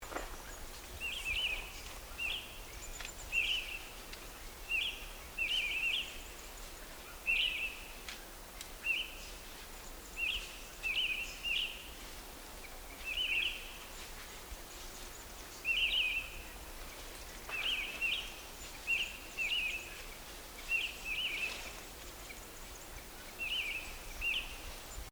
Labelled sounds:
Brown Bullfinch (Pyrrhula nipalensis)
- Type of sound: song
- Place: Bompu, Arunachal Pradesh, India
- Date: 2009-02-17
- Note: Two birds in top of high tree in valley